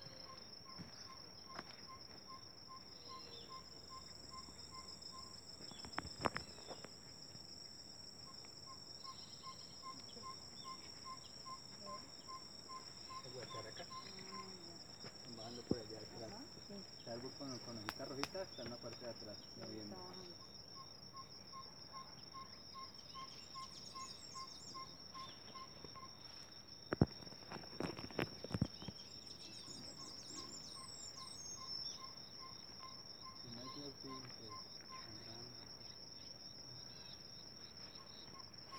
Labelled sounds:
Ferruginous Pygmy Owl (Glaucidium brasilianum)
- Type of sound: song